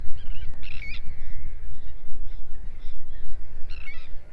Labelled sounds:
Sandwich Tern (Thalasseus sandvicensis)
- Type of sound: flight call
- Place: Cayeux-sur-Mer, Somme, Picardie, France
- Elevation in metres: 0
- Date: 2015-04-20 10:00
- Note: Flight call of an adult near a colony. Telinga pro 5